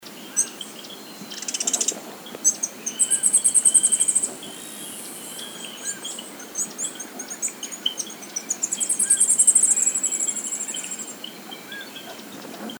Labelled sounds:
Common Bush Tanager (Chlorospingus flavopectus)
- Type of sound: calls
- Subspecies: fulvigularis
- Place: Sta Cruz: Camino a Locotal, 2.9 km NNE Mirador de Siberia, Bolivia
- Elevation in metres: 2210
- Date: 2023-01-28 05:58